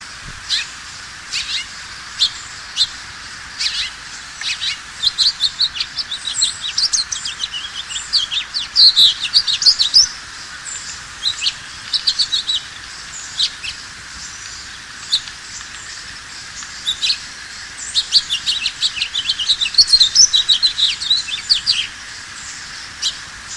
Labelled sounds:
House Finch (Haemorhous mexicanus)
- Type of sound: song
- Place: Greenville, PA, United States
- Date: 2006-05-25 08:15